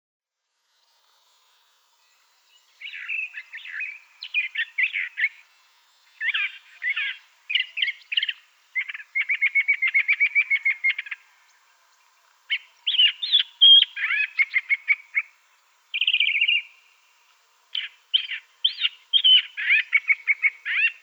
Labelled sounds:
Crissal Thrasher (Toxostoma crissale)
- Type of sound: song
- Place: Borrego Sink, Borrego Springs, San Diego County, California, United States
- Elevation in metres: 140
- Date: 2013-03-21 08:00